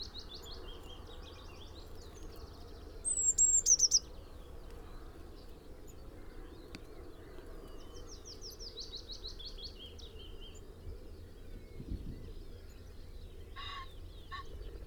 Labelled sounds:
Eurasian Blue Tit (Cyanistes caeruleus)
- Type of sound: call, song
- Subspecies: obscurus
- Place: Ryedale District (near West Lutton), North Yorkshire, England, United Kingdom
- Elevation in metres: 100
- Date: 2018-04-22 06:10